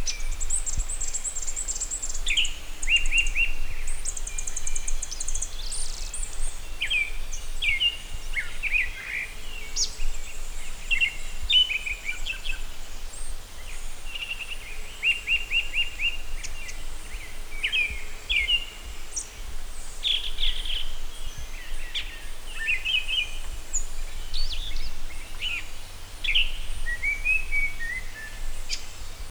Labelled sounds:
Rufous-collared Thrush (Turdus rufitorques)
- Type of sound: song